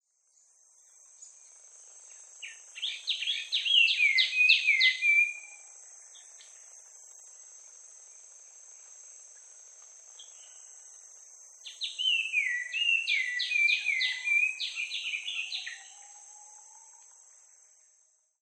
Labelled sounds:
Sooty-capped Babbler (Malacopteron affine)
- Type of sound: duet, song
- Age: adult
- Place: Lenggor Forest, Johor, Malaysia
- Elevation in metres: 60
- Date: 2023-08-04 09:30